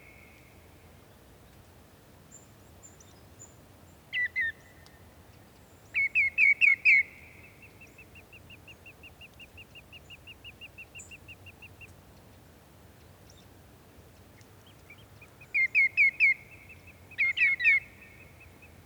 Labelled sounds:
Common Greenshank (Tringa nebularia)
- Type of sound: call